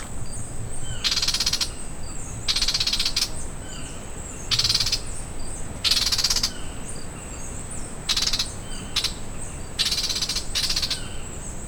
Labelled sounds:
Bay Wren (Cantorchilus nigricapillus)
- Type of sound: call, song
- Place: Parque Nacional San Lorenzo, Colón Province, Panama
- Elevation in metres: 140
- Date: 2018-12-29 17:26
- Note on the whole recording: Bay Wren was churring out of view in some vegetation about 4 m from me. I played one song from a recording (XC8268, at 1:05 here) and he flew over my head (within 2 m) and began singing. When he stopped singing at the end of this recording, he didn't sing again for at least 5 minutes